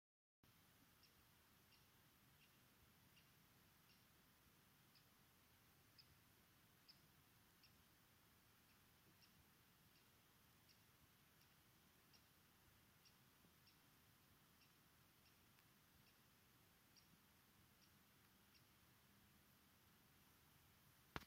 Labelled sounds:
Great Spotted Woodpecker (Dendrocopos major)
- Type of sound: song
- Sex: male
- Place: Bibbiena (near Santa Maria del Sasso), Provincia di Arezzo, Toscana, Italy
- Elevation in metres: 500
- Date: 2021-03-09 15:00